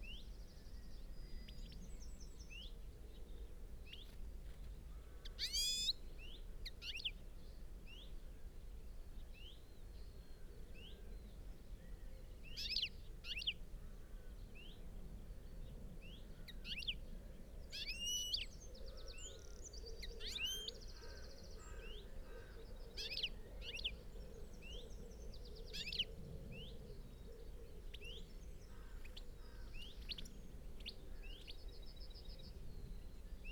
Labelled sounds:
European Goldfinch (Carduelis carduelis)